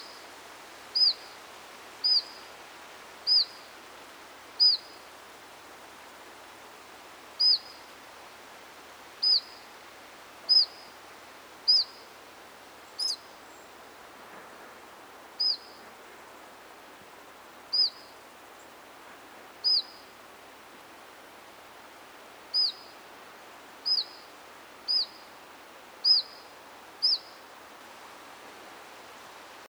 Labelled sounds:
Mountain Chiffchaff (Phylloscopus sindianus)
- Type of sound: call